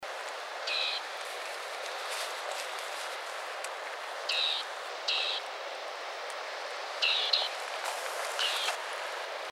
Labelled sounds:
Dartford Warbler (Curruca undata)
- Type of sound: call
- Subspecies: dartfordiensis
- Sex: male
- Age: adult
- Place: Hondsbossche Zeewering, Petten, Netherlands
- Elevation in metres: 10
- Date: 2021-11-13 10:00